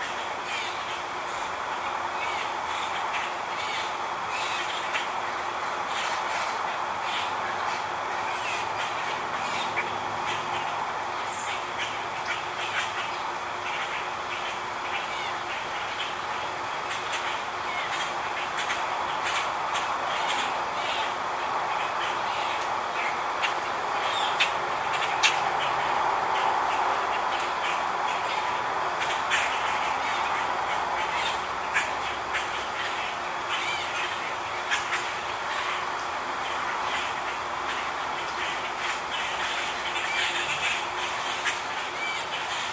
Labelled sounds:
Common Grackle (Quiscalus quiscula)
- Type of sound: flight call